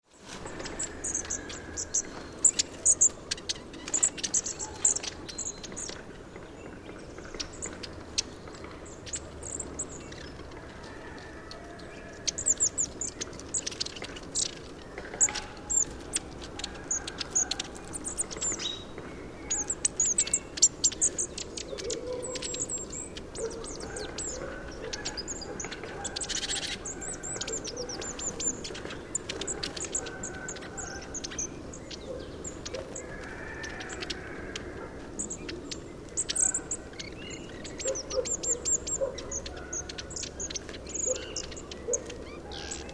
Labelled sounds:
Long-tailed Tit (Aegithalos caudatus)
- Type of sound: song
- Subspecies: caudatus
- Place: Secymin, Middle Vistula River, Poland
- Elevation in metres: 70
- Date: 2018-03-15 16:00